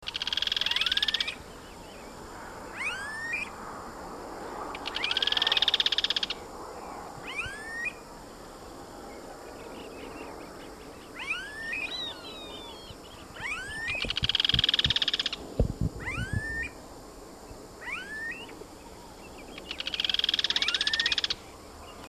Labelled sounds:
Yellow-chinned Spinetail (Certhiaxis cinnamomeus)
- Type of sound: Song
- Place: Dianópolis, Tocantins State, Brazil
- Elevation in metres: 600
- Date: 2008-08-07 09:00